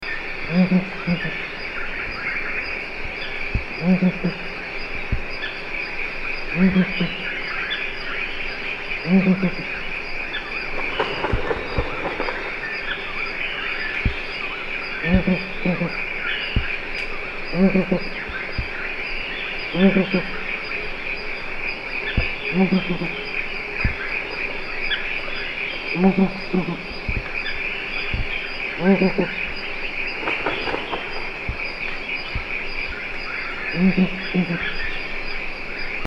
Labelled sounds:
Southern Ground Hornbill (Bucorvus leadbeateri)
- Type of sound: call
- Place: Dzalamyama - s of lodge nr dambo, Central Region, Malawi
- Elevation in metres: 1200
- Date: 2015-11-27 05:42
- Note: One of two birds calling as it got light, apparently perched in canopy. The other bird XC298532 seen. Possibly a pair, or part of a group, but not sitting together